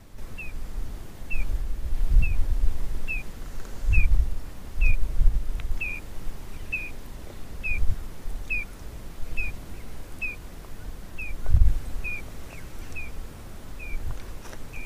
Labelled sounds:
Eurasian Dotterel (Charadrius morinellus)
- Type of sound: flight call
- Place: Sagres, Portugal
- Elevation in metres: 100
- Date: 2010-09-24 09:00
- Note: juvenile bird in flight